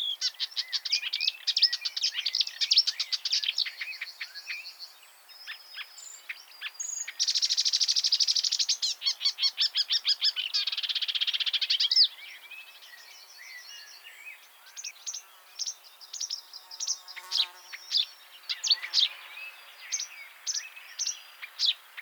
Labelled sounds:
Marsh Warbler (Acrocephalus palustris)